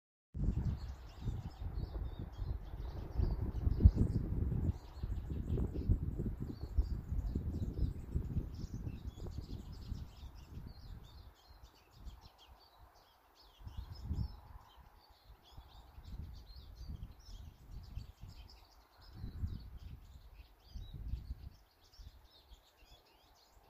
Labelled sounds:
Eurasian Siskin (Spinus spinus)
- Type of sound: call, song
- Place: Casali del Manco, Provincia di Cosenza, Calabria, Italy
- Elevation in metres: 1400
- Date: 2020-01-30 15:30